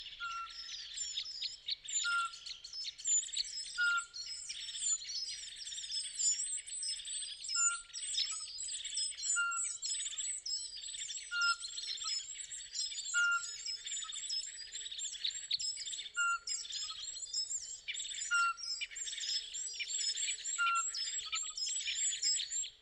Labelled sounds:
Eurasian Pygmy Owl (Glaucidium passerinum)
- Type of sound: song
- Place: Ortenaukreis (near Oberwolfach), Freiburg, Baden-Württemberg, Germany
- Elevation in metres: 650
- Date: 2019-03-26 17:34